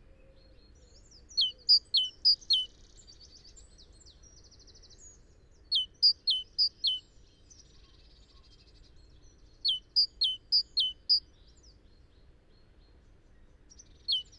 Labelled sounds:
Great Tit (Parus major)
- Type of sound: song